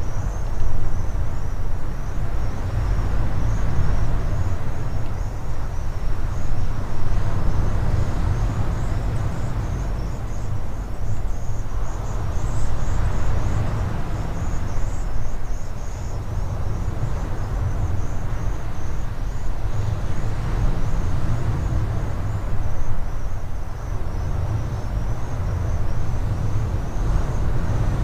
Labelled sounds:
White-rumped Swift (Apus caffer)